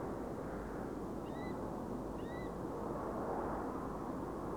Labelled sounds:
Little Grebe (Tachybaptus ruficollis)
- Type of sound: nocturnal flight call
- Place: Great Britain (near Appleton Thorn), Warrington, England, United Kingdom
- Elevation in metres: 70
- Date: 2021-04-22 00:00
- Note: Recorded during a clear night with little wind. No filters used. Resolved - Little Grebe